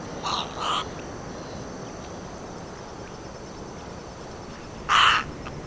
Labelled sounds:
Snowy Egret (Egretta thula)
- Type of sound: alarm call, flight call
- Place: Puerto Eten, Lambayeque, Peru
- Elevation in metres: 0
- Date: 2014-05-14 09:30